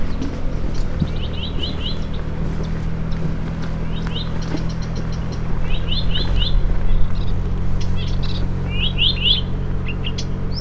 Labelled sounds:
Blyth's Reed Warbler (Acrocephalus dumetorum)
- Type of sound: song
- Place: Breidablikk, Nittedal, Viken, Norway
- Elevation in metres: 150
- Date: 2021-06-04 23:45